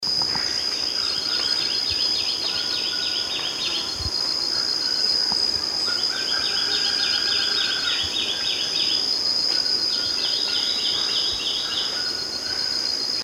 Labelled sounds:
Olivaceous Greenlet (Hylophilus olivaceus)
- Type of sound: song
- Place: Napo: Napo Galeras, Ecuador
- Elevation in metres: 1175
- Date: 2005-04-05 09:30